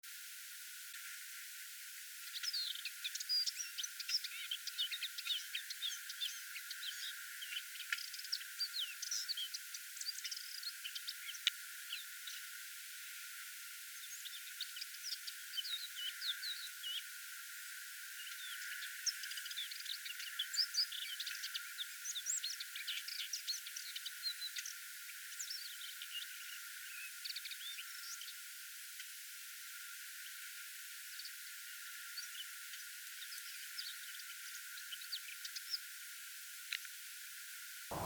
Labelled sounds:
Isabelline Shrike (Lanius isabellinus)
- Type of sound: song
- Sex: female
- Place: Shieli District, Kyzylorda Province, Kazakhstan
- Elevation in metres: 140
- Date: 2014-05-01 17:30